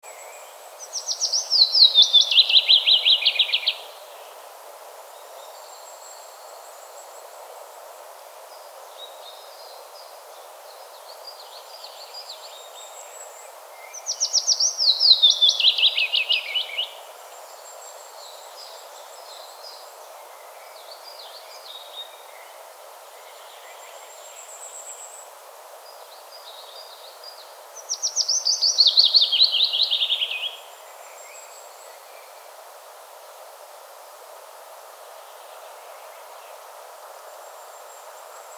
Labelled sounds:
Willow Warbler (Phylloscopus trochilus)
- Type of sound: song
- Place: Augsburg, Siebentischwald (b), Germany
- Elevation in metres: 492
- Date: 2012-04-23